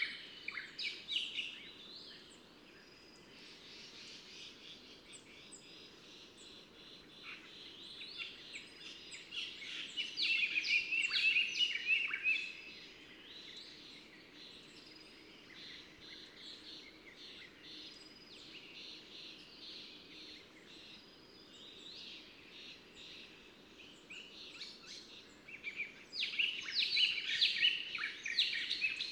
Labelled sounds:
Bronzed Drongo (Dicrurus aeneus)
- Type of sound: song